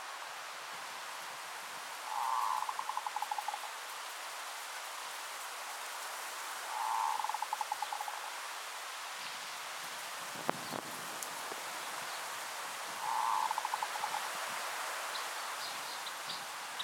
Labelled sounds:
Zebra Dove (Geopelia striata)